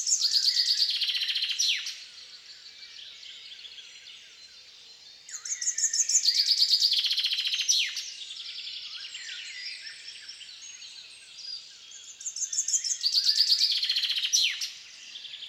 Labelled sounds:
Common Chaffinch (Fringilla coelebs)
- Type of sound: song